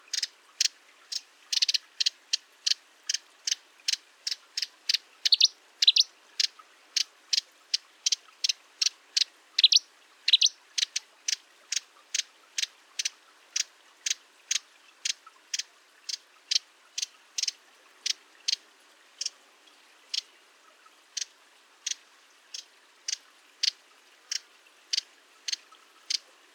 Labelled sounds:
Pale-footed Bush Warbler (Urosphena pallidipes)
- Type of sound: call, subsong
- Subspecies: laurentei
- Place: Tung Lung Chau, off Clearwater Bay peninsula, Hong Kong, China
- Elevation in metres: 70
- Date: 2020-11-11 11:30
- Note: Excited migrant responding to playback in dense shrub alongside stream. Normalised, 5dB NR, 12dB HP 1kHz